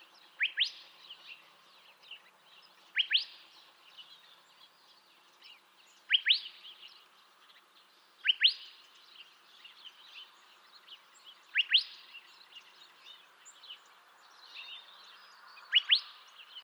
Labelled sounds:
Curve-billed Thrasher (Toxostoma curvirostre)
- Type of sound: call